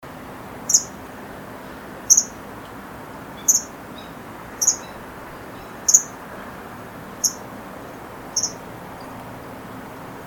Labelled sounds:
Arctic Warbler (Phylloscopus borealis)
- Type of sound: call
- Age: adult
- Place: Bang Pu, Mueang Samut Prakan District, Samut Prakan, Thailand
- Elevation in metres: 0
- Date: 2023-10-14 08:30